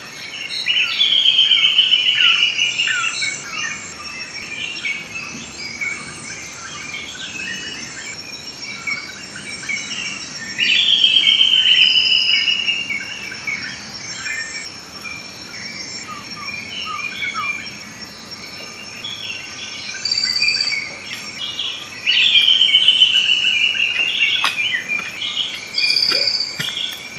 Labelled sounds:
Lesser Woodcreeper (Xiphorhynchus fuscus)
- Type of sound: song
- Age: adult
- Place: Reserva Natural da Vale - Linhares, Espirito Santo, Brazil
- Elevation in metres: 70
- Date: 2019-10-19 4:52